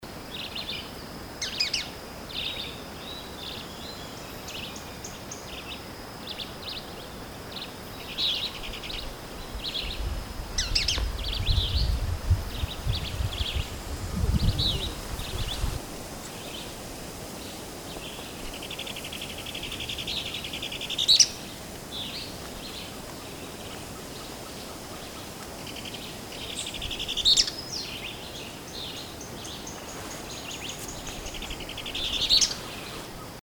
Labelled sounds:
Mouse-colored Tyrannulet (Phaeomyias murina)
- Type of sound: song
- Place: Highway 101 SW de Cataratas de Iguazu, PN Iguazu, Misiones, Argentina
- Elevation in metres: 240
- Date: 2014-10-17 10:30
- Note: Near Arroyo Santo Domingo. Bamboo Groves